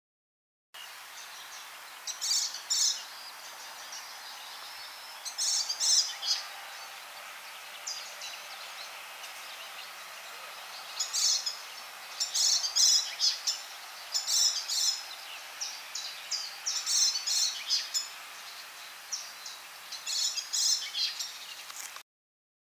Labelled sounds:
Icterine Warbler (Hippolais icterina)
- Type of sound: song
- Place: Gmina Podgórzyn (near Jelenia Góra), jeleniogórski, Dolnośląskie, Poland
- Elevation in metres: 340
- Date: 2021-06-06 12:00